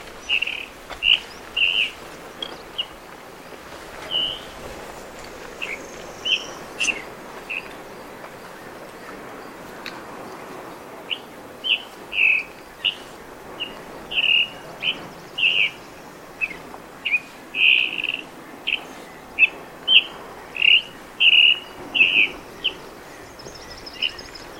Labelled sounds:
Long-tailed Thrush (Zoothera dixoni)
- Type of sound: song
- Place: Mengbi Shan, Maerkang-Balangshan highway, Sichuan, China
- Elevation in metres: 4100
- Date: 2015-06-03 10:30